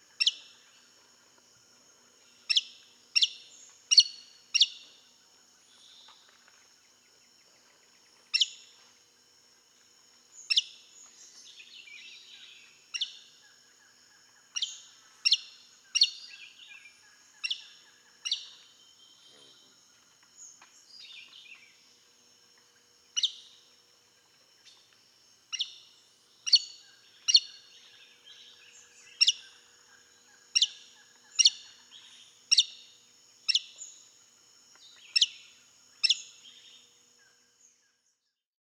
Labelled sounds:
Black-necked Aracari (Pteroglossus aracari)
- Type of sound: call